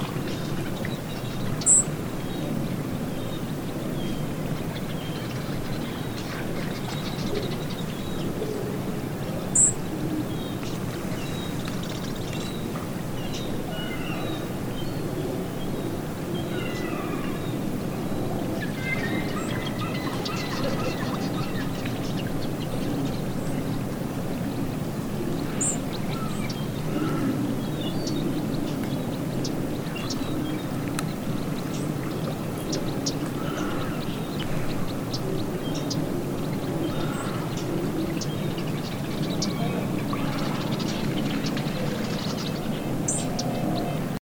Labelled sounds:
Lincoln's Sparrow (Melospiza lincolnii)
- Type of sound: flight call